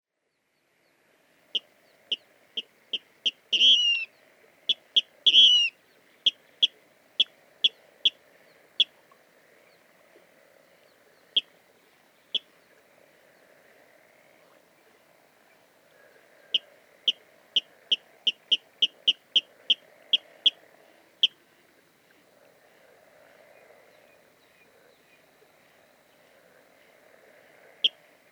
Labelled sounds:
Water Rail (Rallus aquaticus)
- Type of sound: call
- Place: Dvietes paliene, Ilūkstes novads, Latvia
- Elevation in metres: 90
- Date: 2012-06-15 02:00